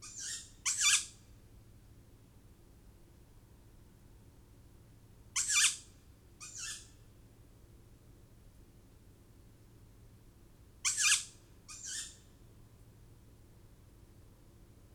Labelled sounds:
Tawny Owl (Strix aluco)
- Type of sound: begging call